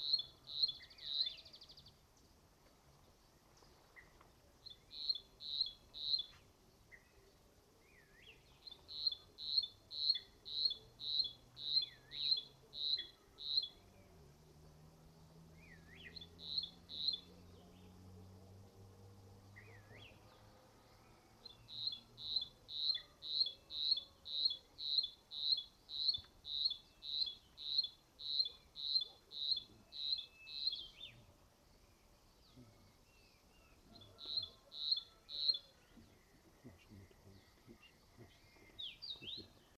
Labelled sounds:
Russet Bush Warbler (Locustella mandelli)
- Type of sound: call